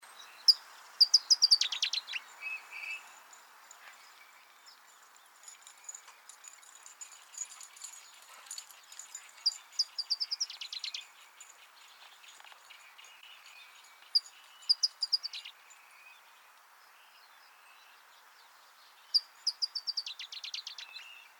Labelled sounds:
California Towhee (Melozone crissalis)
- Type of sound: song
- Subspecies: crissalis
- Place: Lake Hodges, San Diego, California, United States
- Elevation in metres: 100
- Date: 1997-04-05 07:30
- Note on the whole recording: more of what I call the chatter song than the classic dawn song